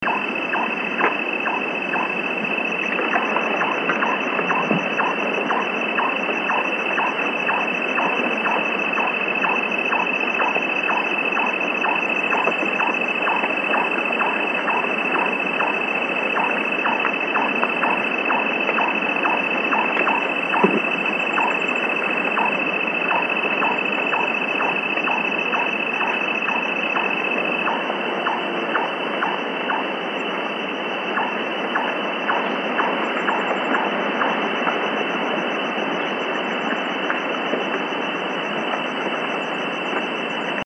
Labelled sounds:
Large-tailed Nightjar (Caprimulgus macrurus)
- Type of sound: call
- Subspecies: schlegelii
- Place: Babar, inland from Tepa, Maluku, Indonesia
- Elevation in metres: 50
- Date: 2013-10-26 19:40